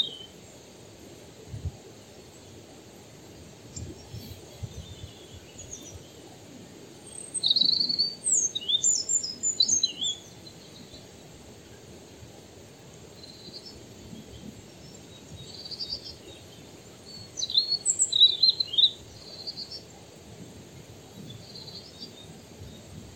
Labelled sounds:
European Robin (Erithacus rubecula)
- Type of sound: song